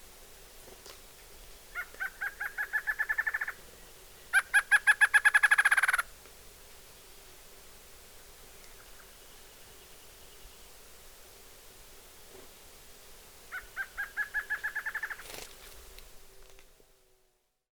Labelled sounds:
Planalto Slaty Antshrike (Thamnophilus pelzelni)